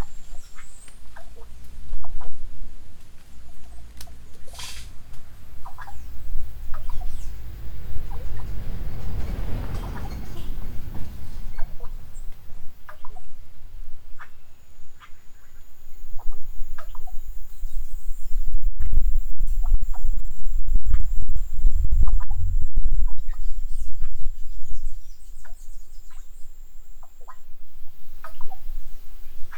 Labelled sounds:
Chestnut-headed Oropendola (Psarocolius wagleri)
- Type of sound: song